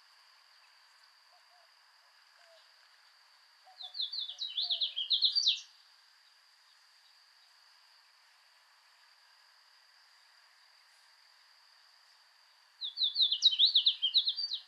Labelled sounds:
Mangrove Warbler (Setophaga petechia)